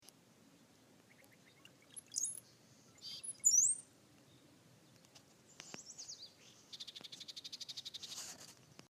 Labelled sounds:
Bronzed Cowbird (Molothrus aeneus)
- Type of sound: song
- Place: Havasu National Wildlife Refuge (near Topock), Mohave, Arizona, United States
- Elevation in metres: 140
- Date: 2015-05-20 09:00
- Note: Slightly outside of typical range, seen perched in a small willow tree amongst a sea of non-native tamarisk about 15ft off the ground and recorded from about 30ft away. Weather was cloudy and about 75F with little wind